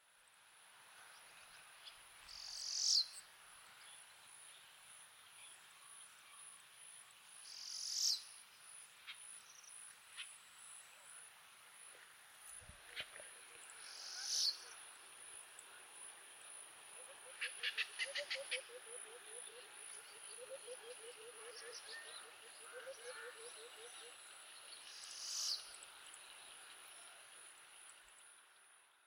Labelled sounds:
Winding Cisticola (Cisticola marginatus)
- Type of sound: song
- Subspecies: amphilectus
- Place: Cotonou, Littoral, Benin
- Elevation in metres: 2
- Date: 2015-11-01 09:00
- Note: Also in background: a presumed Acrocephalus warbler, and an unknown caller at 0:17